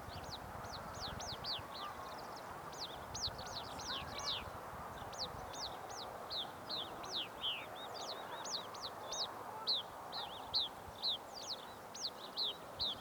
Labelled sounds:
Rufous-capped Lark (Calandrella eremica)
- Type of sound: song